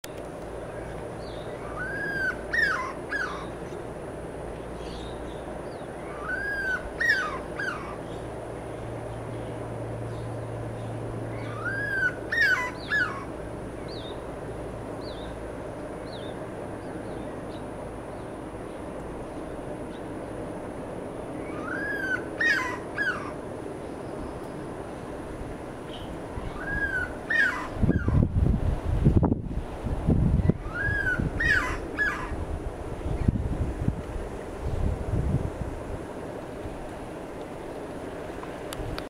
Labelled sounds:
Stork-billed Kingfisher (Pelargopsis capensis)
- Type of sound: call
- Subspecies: malaccensis
- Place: Sekinchan, Selangor, Malaysia
- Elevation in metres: 10
- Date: 2020-10-23 18:00